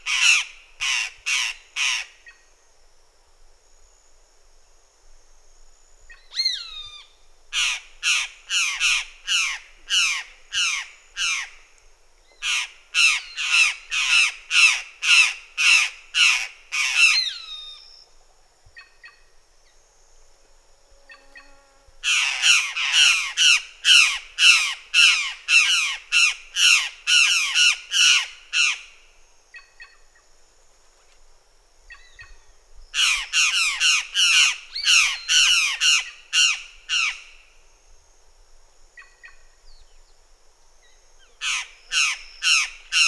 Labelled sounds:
Curl-crested Jay (Cyanocorax cristatellus)
- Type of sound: canto